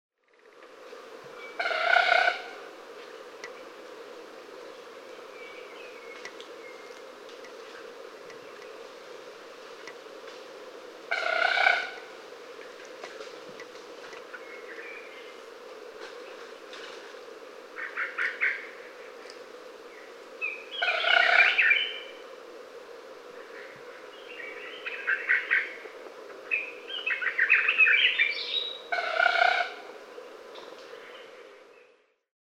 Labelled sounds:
African Broadbill (Smithornis capensis)